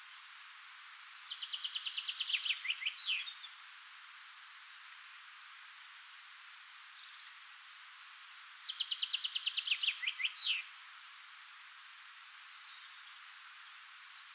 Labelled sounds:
Common Chaffinch (Fringilla coelebs)
- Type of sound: song